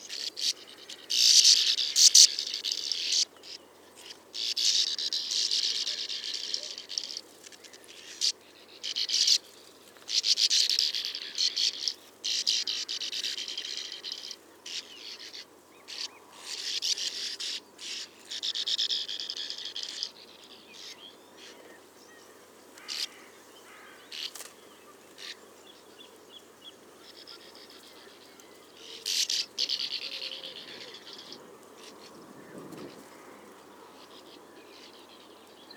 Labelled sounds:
Sand Martin (Riparia riparia)
- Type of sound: call